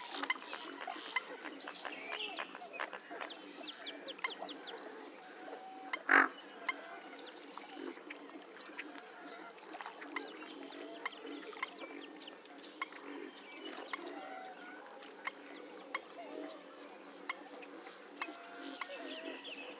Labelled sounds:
Purple Gallinule (Porphyrio martinica)